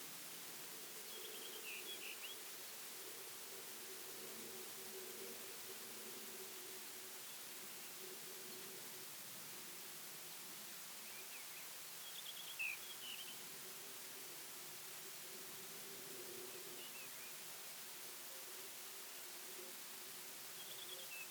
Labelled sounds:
Common Rock Thrush (Monticola saxatilis)
- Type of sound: song
- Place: Arrondissement de Carpentras (near Bédoin), Vaucluse, Provence-Alpes-Côte d'Azur, France
- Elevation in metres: 1800
- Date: 2022-05-07 07:30